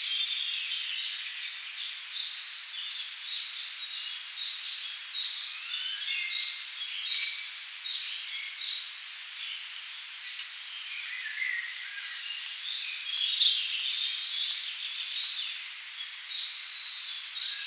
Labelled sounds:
Collared Flycatcher (Ficedula albicollis)